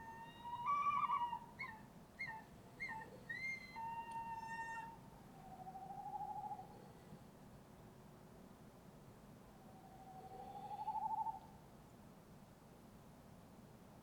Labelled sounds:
Tawny Owl (Strix aluco)
- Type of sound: call, duet, song
- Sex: female, male
- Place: Oder-Spree (near Grünheide (Mark)), Brandenburg, Germany
- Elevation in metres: 40
- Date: 2021-09-27 05:08
- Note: This recording is a part of XC677180